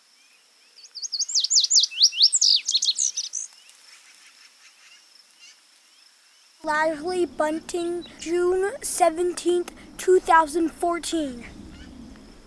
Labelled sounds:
Lazuli Bunting (Passerina amoena)
- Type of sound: song
- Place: Boulder, Boulder County, Colorado, United States
- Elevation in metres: 1700
- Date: 2014-06-17 20:17
- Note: An apparently "pure" (visual phenotypic assessment) Lazuli Bunting singing on a scrubby hillside. The commentary at the end is by young birder Andrew Floyd